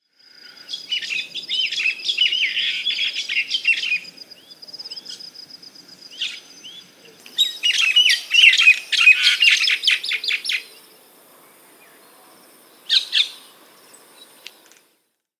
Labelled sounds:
Common Myna (Acridotheres tristis)
- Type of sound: song
- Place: Nadi, Western Division, Fiji
- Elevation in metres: 0
- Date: 2017-05-02 17:00
- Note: Gap shortened between calls